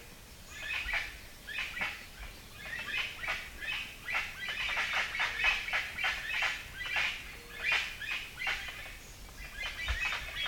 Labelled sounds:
Colombian Chachalaca (Ortalis columbiana)
- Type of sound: call